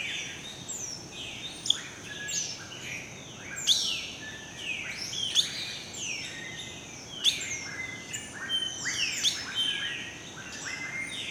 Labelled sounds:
Melodious Blackbird (Dives dives)
- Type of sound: call